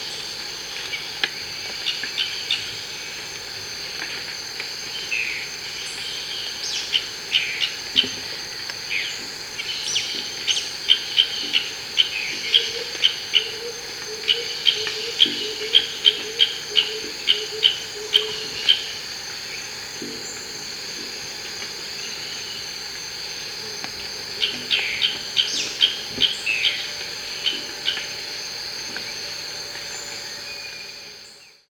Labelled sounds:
Red-crowned Ant Tanager (Habia rubica)
- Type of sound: call